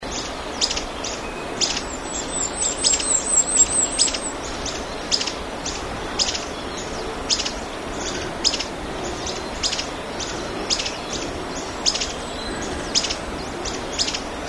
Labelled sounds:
Brown-capped Whitestart (Myioborus brunniceps)
- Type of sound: song
- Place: La Rioja: Intihuasi, 3.4 km NW El Cantadero, Serranía de Velasco, Argentina
- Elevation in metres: 1130
- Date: 2019-10-31 06:15